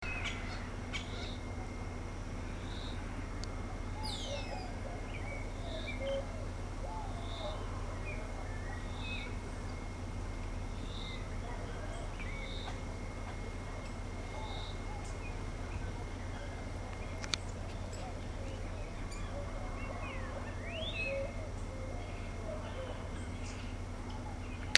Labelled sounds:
Rose-throated Becard (Pachyramphus aglaiae)
- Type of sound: call
- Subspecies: hypophaeus
- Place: Turicentro San Martin, Francisco Morazán, Honduras
- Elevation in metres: 1000
- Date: 2016-07-22 14:00